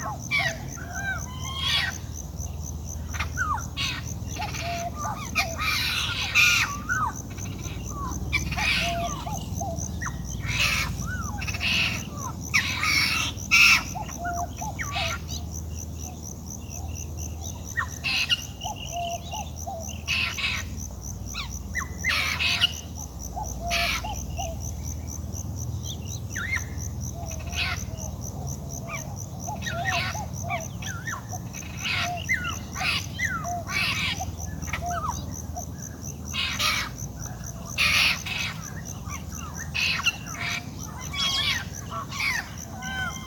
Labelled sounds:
Little Friarbird (Philemon citreogularis)
- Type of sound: song
- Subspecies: sordidus
- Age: adult
- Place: Charles Darwin University, Darwin Municipality, Northern Territory, Australia
- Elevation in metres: 10
- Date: 2021-05-19 18:07